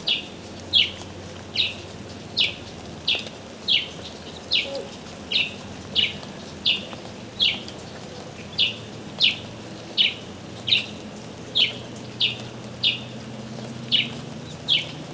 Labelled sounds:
Southern Grey-headed Sparrow (Passer diffusus)
- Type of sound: call